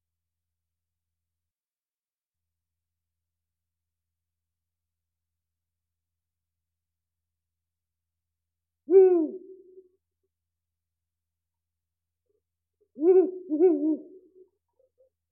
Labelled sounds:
Ural Owl (Strix uralensis)
- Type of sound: call